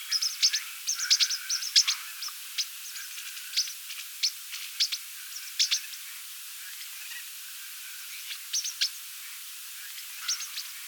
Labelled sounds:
Grey-hooded Parakeet (Psilopsiagon aymara)
- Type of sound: call
- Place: Los Gigantes, Cruz del Eje, Córdoba, Argentina
- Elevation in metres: 1700
- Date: 2023-07-27 16:30